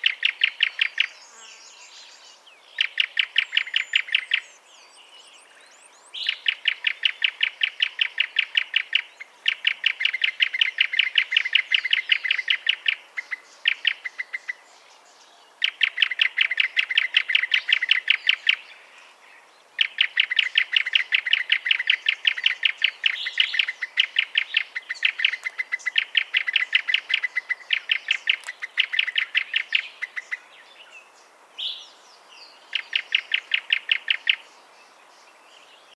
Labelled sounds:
Rudd's Apalis (Apalis ruddi)
- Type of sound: song